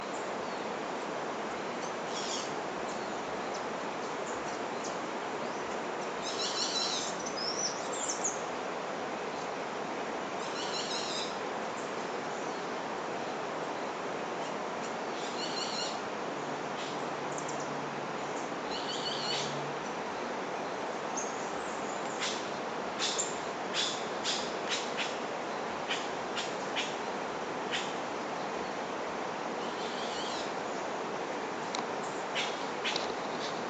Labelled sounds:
Boat-billed Flycatcher (Megarynchus pitangua)
- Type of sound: call
- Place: Santa María, Boyacá, Colombia
- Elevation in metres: 800
- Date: 2016-06-27 15:45